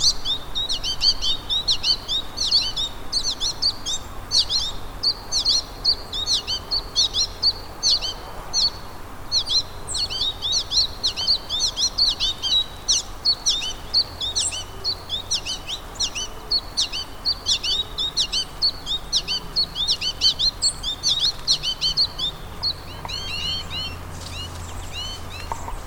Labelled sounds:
American Goldfinch (Spinus tristis)
- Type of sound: call